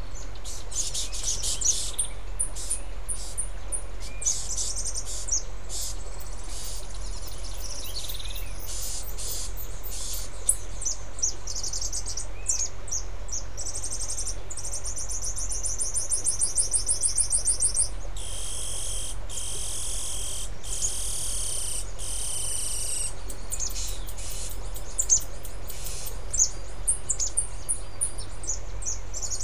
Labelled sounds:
Grassland Yellow Finch (Sicalis luteola)